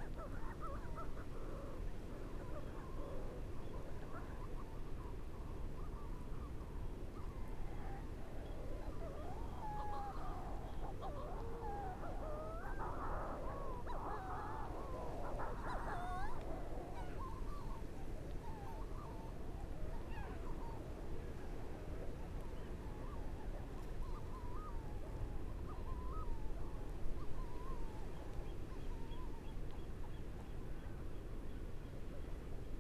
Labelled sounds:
Manx Shearwater (Puffinus puffinus)